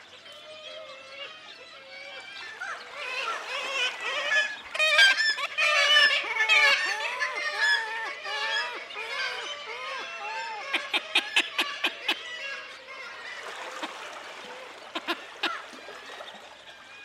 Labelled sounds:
Black-legged Kittiwake (Rissa tridactyla)